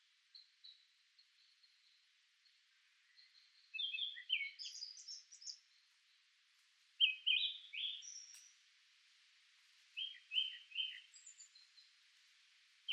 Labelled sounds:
Japanese Thrush (Turdus cardis)
- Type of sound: song